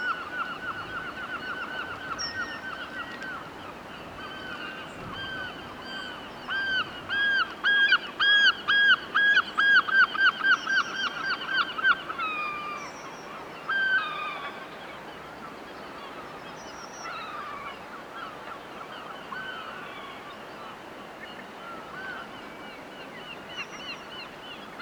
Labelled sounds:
European Herring Gull (Larus argentatus)
- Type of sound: nocturnal flight call